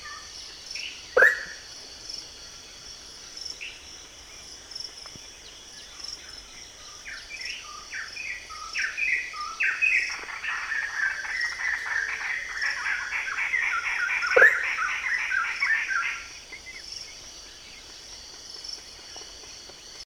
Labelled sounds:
African Pitta (Pitta angolensis)
- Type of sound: song